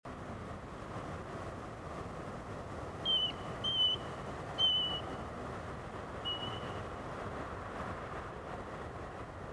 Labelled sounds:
European Golden Plover (Pluvialis apricaria)
- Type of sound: nocturnal flight call
- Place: Diùranais, Cataibh, Na Gàidhealtachd, Scotland, United Kingdom
- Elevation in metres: 30
- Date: 2020-09-26 21:41